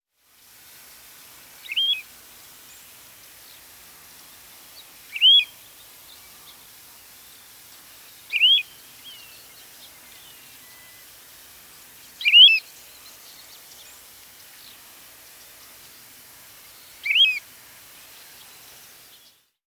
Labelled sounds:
Pacific Golden Plover (Pluvialis fulva)
- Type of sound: call
- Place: Tijuana Slough NWR, trail from south end of 5th street, Imperial Beach, California, United States
- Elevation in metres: 0
- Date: 2023-08-03 06:42